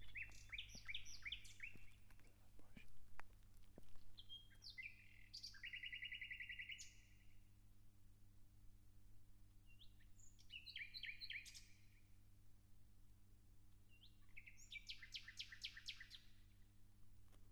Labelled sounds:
Common Nightingale (Luscinia megarhynchos)
- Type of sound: song